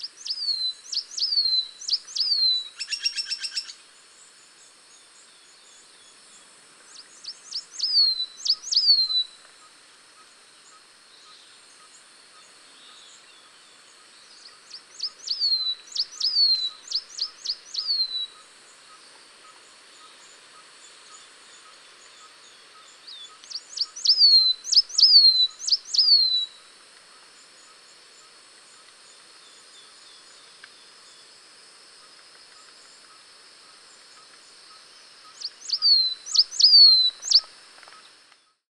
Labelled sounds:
Golden-breasted Bunting (Emberiza flaviventris)
- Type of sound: song